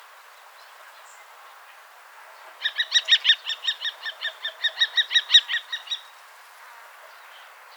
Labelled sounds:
Common Kestrel (Falco tinnunculus)
- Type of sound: call
- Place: Magliano in Toscana, Provincia di Grosseto, Toscana, Italy
- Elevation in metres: 130
- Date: 2012-10-19 15:00